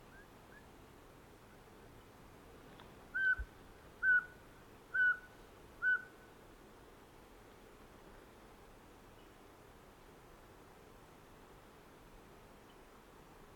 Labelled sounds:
Yungas Pygmy Owl (Glaucidium bolivianum)
- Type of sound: call, song
- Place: Corani Aqueduct Road, Cochabamba, Bolivia
- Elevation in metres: 2600
- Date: 2021-04-07 18:43